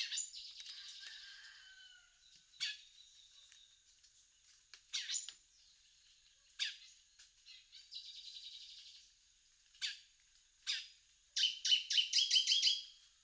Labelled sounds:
White-throated Towhee (Melozone albicollis)
- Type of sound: song